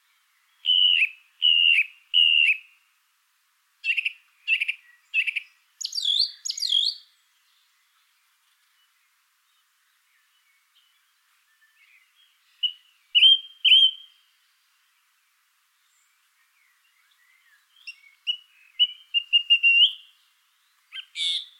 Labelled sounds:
Song Thrush (Turdus philomelos)
- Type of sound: song